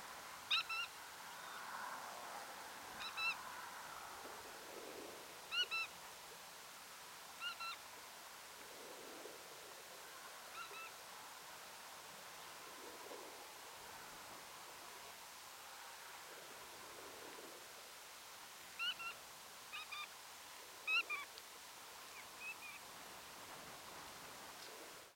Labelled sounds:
Bar-tailed Godwit (Limosa lapponica)
- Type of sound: call